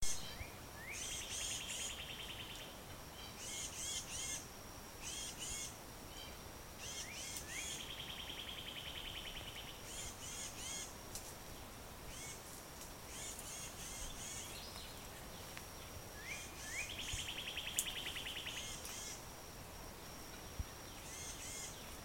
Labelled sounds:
Tufted Titmouse (Baeolophus bicolor)
- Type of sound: call
- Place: Memorial Park, Houston, Harris County, Texas, United States
- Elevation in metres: 10
- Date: 2015-04-15 13:02
- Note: Kind of a robotic sound, no bird seen